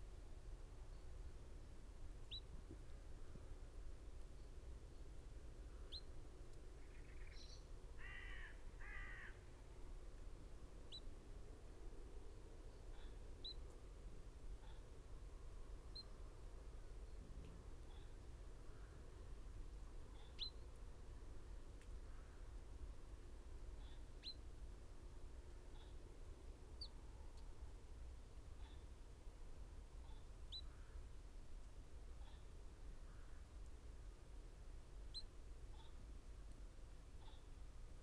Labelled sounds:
Common Chaffinch (Fringilla coelebs)